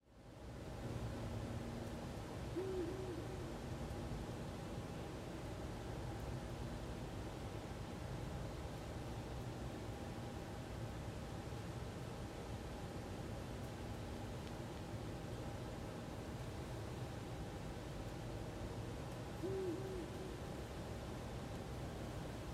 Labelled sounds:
Eurasian Eagle-Owl (Bubo bubo)
- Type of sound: call
- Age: adult
- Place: Langgewann, Heidelberg, Baden-Württemberg, DE, Germany
- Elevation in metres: 110
- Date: 2020-12-21 06:10
- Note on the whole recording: Hearing detected